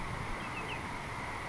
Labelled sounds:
Common Greenshank (Tringa nebularia)
- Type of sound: flight call, nocturnal flight call
- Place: Beaugeay, Charente-Maritime, Nouvelle-Aquitaine, France
- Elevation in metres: 10
- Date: 2019-04-17 21:30